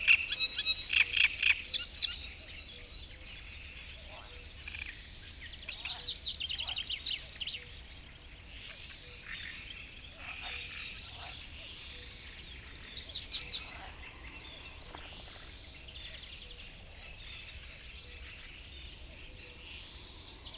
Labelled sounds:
Marsh Frog (Pelophylax ridibundus)
- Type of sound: advertisement call